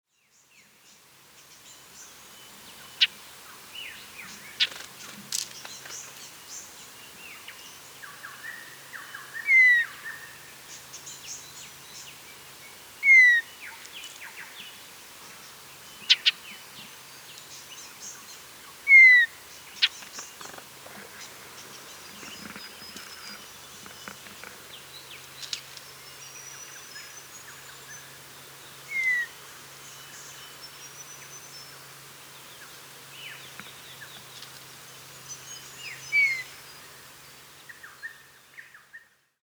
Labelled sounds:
Dusky Robin (Melanodryas vittata)
- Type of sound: call, flight call
- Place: Eugenana, Devonport City Council, Tasmania, Australia
- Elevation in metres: 30
- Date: 2019-09-10 09:30